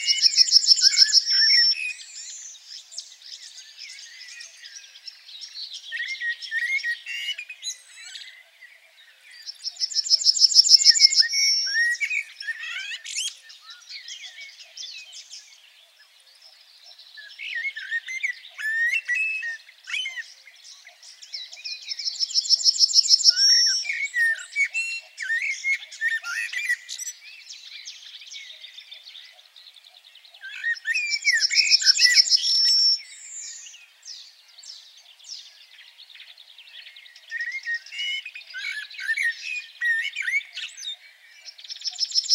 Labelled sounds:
Yellowhammer (Emberiza citrinella)
- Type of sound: song